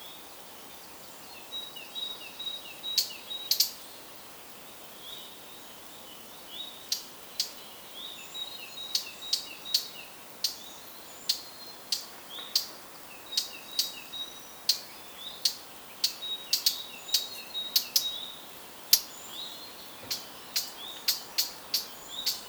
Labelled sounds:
Eurasian Blackcap (Sylvia atricapilla)